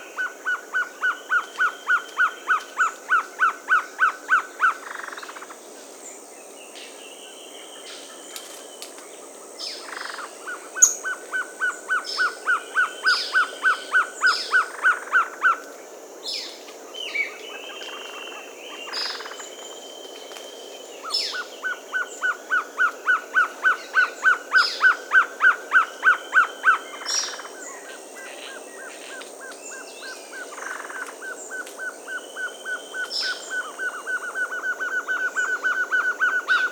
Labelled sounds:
Gartered Trogon (Trogon caligatus)
- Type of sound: song
- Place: Gamboa, Colon province, Panama
- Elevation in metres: 30
- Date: 2019-01-30 08:30